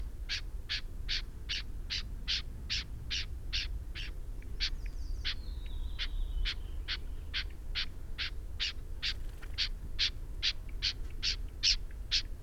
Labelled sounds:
Red-legged Partridge (Alectoris rufa)
- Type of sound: call
- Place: Ryedale District (near West Lutton), North Yorkshire, England, United Kingdom
- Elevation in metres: 100
- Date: 2011-04-20 16:09
- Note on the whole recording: Red-legged partridge ... call ... song ..? not filtered ... parabolic